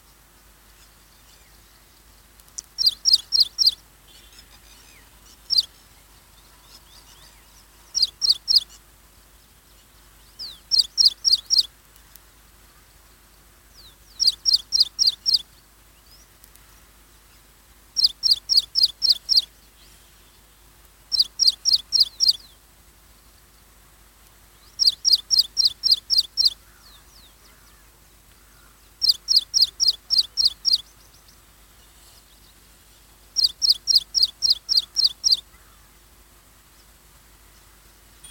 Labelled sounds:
Ashy Prinia (Prinia socialis)
- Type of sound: song